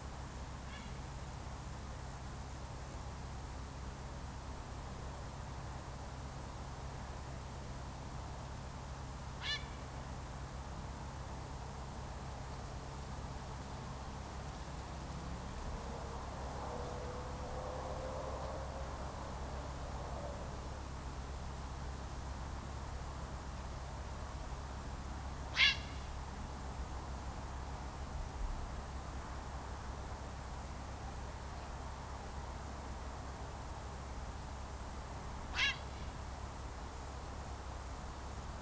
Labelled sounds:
Grey Heron (Ardea cinerea)